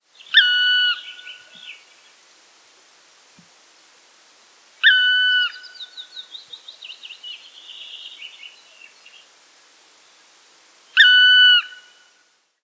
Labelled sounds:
Black Woodpecker (Dryocopus martius)
- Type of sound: call
- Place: Namsskogan, Nord-Trøndelag, Norway
- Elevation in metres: 280
- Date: 2018-05-28 17:30